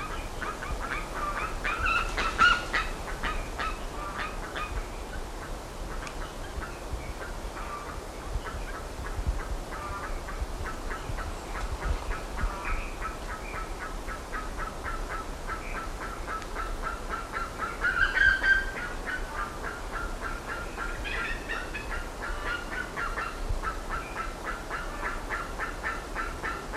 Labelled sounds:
Andean Guan (Penelope montagnii)